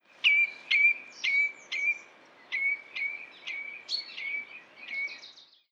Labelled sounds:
Common Redshank (Tringa totanus)
- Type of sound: call
- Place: Lillskärsudden, Västerbottens län, Sweden
- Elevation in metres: 0
- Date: 2022-05-06 07:00